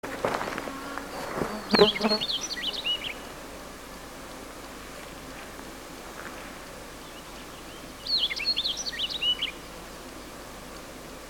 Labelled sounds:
Rustic Bunting (Emberiza rustica)
- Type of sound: song
- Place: Khonuu, Momskiy Natsional'nyy Ulus, Respublika Sakha (Yakutiya), Russian Federation
- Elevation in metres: 200
- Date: 2021-06-04 23:30